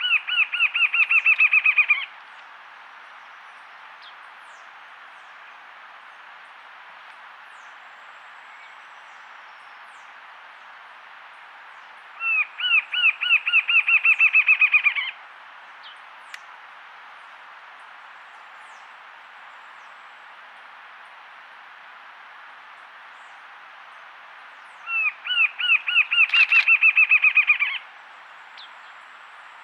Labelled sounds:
Rufous-capped Antshrike (Thamnophilus ruficapillus)
- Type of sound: call